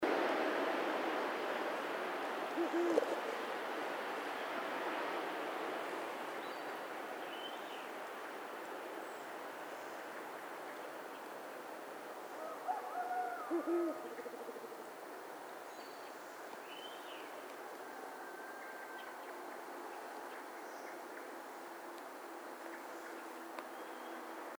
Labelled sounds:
Lesser Horned Owl (Bubo magellanicus)
- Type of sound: song
- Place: Namora, Cajamarca, Cajamarca Region, Peru
- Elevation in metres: 2900
- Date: 2013-06-13 05:30
- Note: Distant song from a bird prompted into singing by playback of another group of birders in predawn. Apparently perched in Eucalypts near impressive natural rock structures, no doubt where the bird roosts. The song type is that of Bubo (virginianus) magellanicus, but the actual identity of the Peruvian highland population remains an open question. Apparent intermediate songs from birds in Piura (see: MLNS21880, MLNS21890, MLNS21879) suggest that the voices of 'magellanicus' and 'nigrescens' may not be distinct enough to prevent interbreeding. A specimen from the Piura site (possibly one of the birds recorded by Parker) appears to be nigrescens